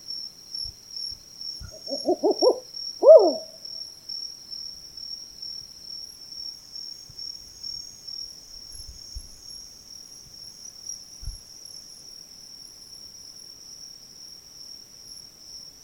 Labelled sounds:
Black-banded Owl (Strix huhula)